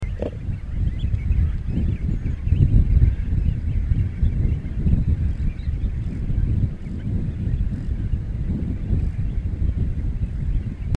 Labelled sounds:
Pink-eared Duck (Malacorhynchus membranaceus)
- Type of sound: call
- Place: Werribee Treatment Plant, Victoria, Australia
- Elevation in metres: 0
- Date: 2015-02-21 15:45
- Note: A large flock of birds calling from a wetland